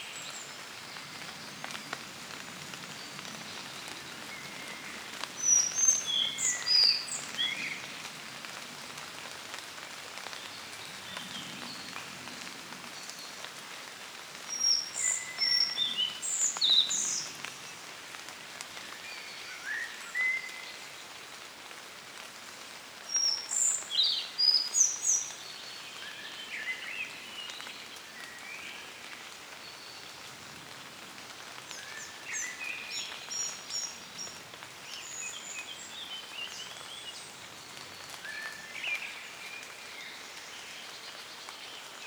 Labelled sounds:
Collared Flycatcher (Ficedula albicollis)
- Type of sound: song